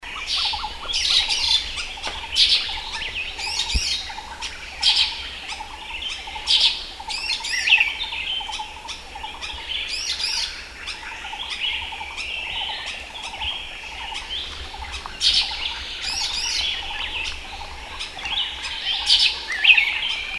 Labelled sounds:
Sultan Tit (Melanochlora sultanea)
- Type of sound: song
- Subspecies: flavocristata
- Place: Kaeng Krachen National Park, Khao Pakarang, KM 7-12, Phetchaburi, Thailand
- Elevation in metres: 350
- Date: 2012-01-24
- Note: several birds moving through upper canopy